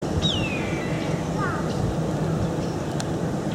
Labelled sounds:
Whistling Kite (Haliastur sphenurus)
- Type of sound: call
- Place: Lake Eacham, Queensland, Australia
- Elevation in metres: 750
- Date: 2014-04-19 11:00
- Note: Loudened by 300%